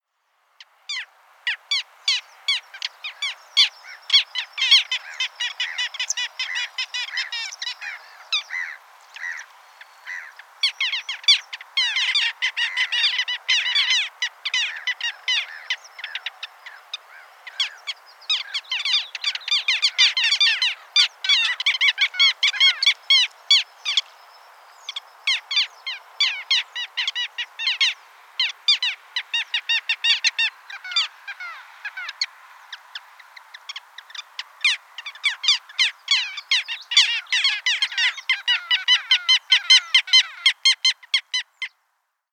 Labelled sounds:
Little Gull (Hydrocoloeus minutus)
- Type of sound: call, song
- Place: Järpen, Åre Municipality, Jämtlands län, Sweden
- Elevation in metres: 320
- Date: 2015-05-17 16:30